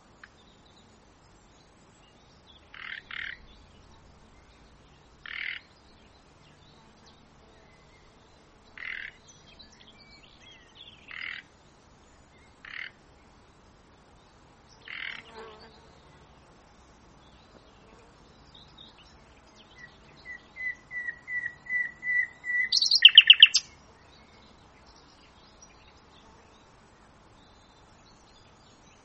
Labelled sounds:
Common Nightingale (Luscinia megarhynchos)
- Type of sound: song